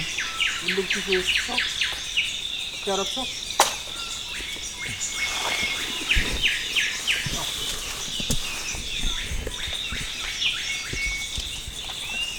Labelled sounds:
Bougainville Whistler (Pachycephala richardsi)
- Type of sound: song